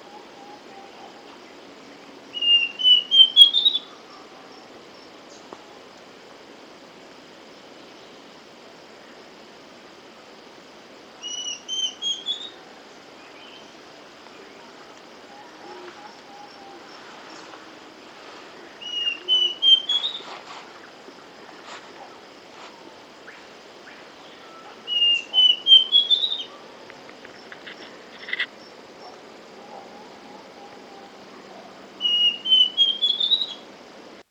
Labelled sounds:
Northern Chestnut-tailed Antbird (Sciaphylax castanea)
- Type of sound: song